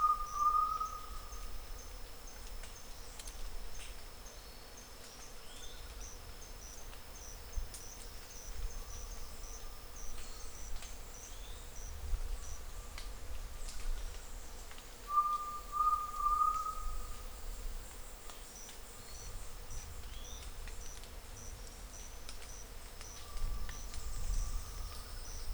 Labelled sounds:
Undulated Tinamou (Crypturellus undulatus)
- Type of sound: song